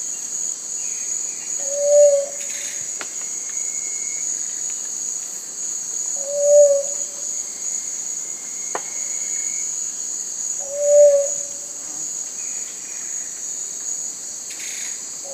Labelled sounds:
Grey-fronted Dove (Leptotila rufaxilla)
- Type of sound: song